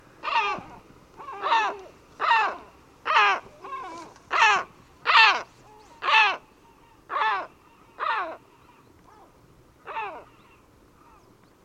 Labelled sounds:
Great Black-backed Gull (Larus marinus)
- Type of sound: flight call
- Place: Brensholmen, Tromsø, Norway
- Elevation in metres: 10
- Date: 2015-04-02 07:30
- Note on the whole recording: H6 Telinga stereo LS-XX